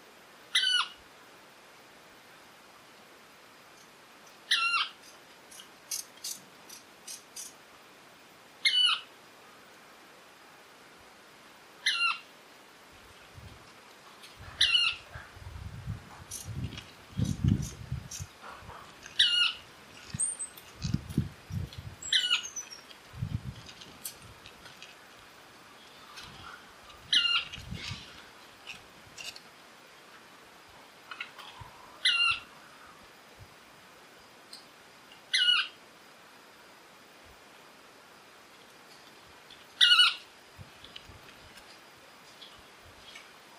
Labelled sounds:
Narrow-billed Woodcreeper (Lepidocolaptes angustirostris)